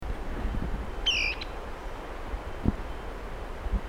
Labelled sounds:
Rufous-crowned Elaenia (Elaenia ruficeps)
- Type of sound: call
- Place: Sistemas de Trilhas do PPBio, Parque Nacional do Viruá, Caracaraí, Roraima, Brazil
- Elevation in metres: 80
- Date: 2014-03-09 09:30